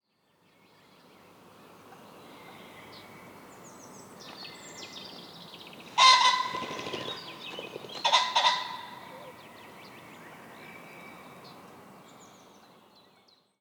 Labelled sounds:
Common Pheasant (Phasianus colchicus)
- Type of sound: song
- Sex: male
- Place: Gmina Wyry (near Wyry), Powiat mikołowski, Śląskie, Poland
- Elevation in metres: 260
- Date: 2021-04-21 19:54
- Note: Probably the same bird as XC641393. The edge of a forest, ME 66, Tascam DR-100 MK III